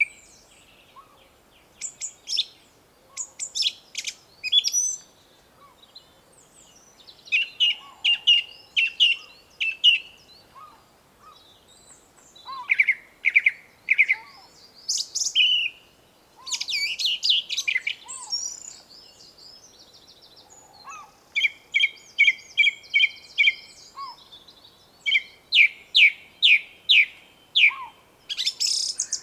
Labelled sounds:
Song Thrush (Turdus philomelos)